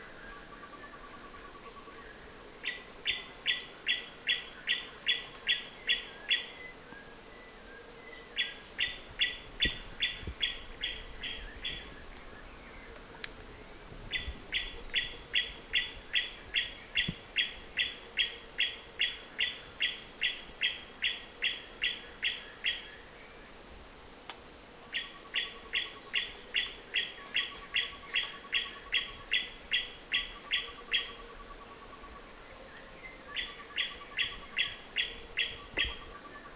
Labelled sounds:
Green-backed Camaroptera (Camaroptera brachyura)
- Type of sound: song